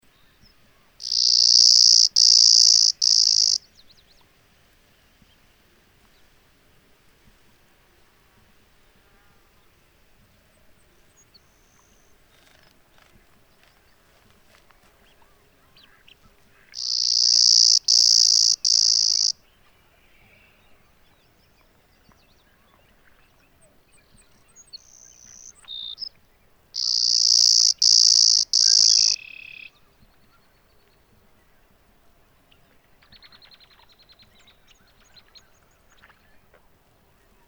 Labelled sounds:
Clay-colored Sparrow (Spizella pallida)
- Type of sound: song
- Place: Burke County prairie potholes, North Dakota, United States
- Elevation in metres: 750
- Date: 2012-06-08 11:30
- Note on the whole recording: natural vocalization from a bird in an area of short shrubs in weeds in the midst of tall grass prairie, agriculture, and prairie potholes